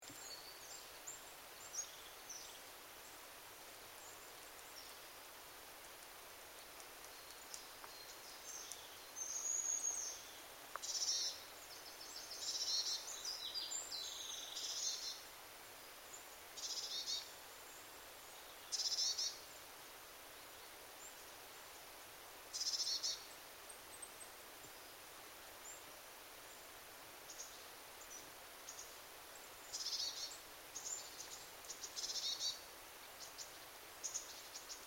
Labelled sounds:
Eurasian Blue Tit (Cyanistes caeruleus)
- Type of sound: call
- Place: La Teste-de-Buch, Gironde, Aquitaine, France
- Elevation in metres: 40